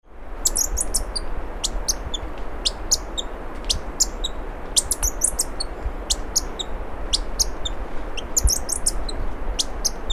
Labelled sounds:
Violet-throated Starfrontlet (Coeligena violifer)
- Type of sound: Song?
- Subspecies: osculans
- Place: Layamani area, Japumayo Valley, Cusco, Peru
- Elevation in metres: 3050
- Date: 2009-06-12 16:45
- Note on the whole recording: After playback, perched and in flight. Changes in volume the result of changing distance/position relative to mic